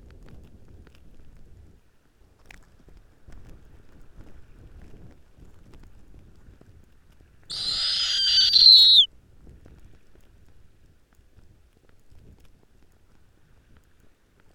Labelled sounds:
Snowy Owl (Bubo scandiacus)